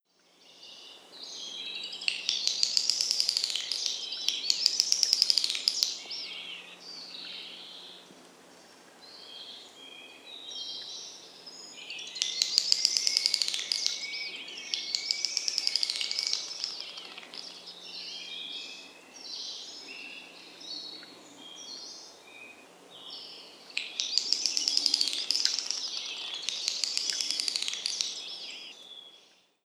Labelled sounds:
Great Snipe (Gallinago media)
- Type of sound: song
- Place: Mirnoye, Turukhansky District, Krasnoyarsk Krai, Russian Federation
- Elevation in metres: 20
- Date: 2017-06-02 04:00